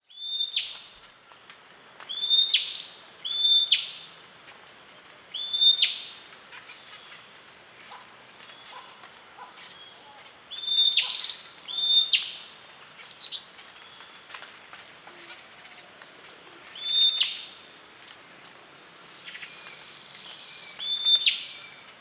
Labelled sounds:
Ashy Tailorbird (Orthotomus ruficeps)
- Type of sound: call, duet, song
- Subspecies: borneoensis
- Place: Broadbill Tower, Rainforest Discovery Centre, Sandakan, Sabah, Borneo, Malaysia
- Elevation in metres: 30
- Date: 2017-12-23 06:59